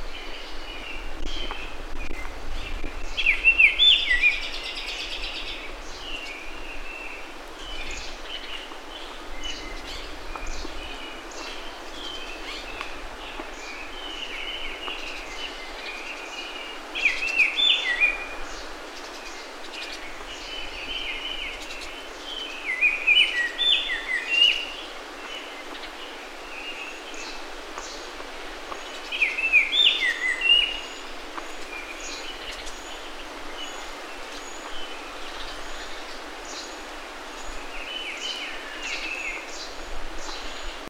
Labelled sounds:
Baltimore Oriole (Icterus galbula)
- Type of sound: song